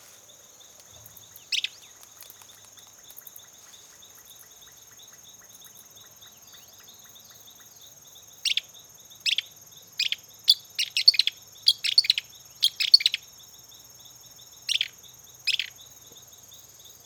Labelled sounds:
Tawny-crowned Pygmy Tyrant (Euscarthmus meloryphus)
- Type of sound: call
- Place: Chilcal campo Adhemar Dri, 7 Km Sur de Federación, Entre Ríos, AR., Argentina
- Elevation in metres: 38
- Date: 2010-01-20 18:16
- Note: Male near the nesting site. Chilcal with aromitos and ñandubay (Eupatorium buniifolium, Vachellia caven, Prosopis affinis)